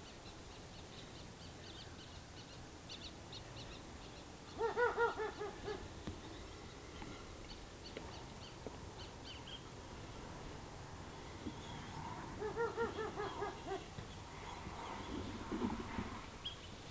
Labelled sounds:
Eurasian Eagle-Owl (Bubo bubo)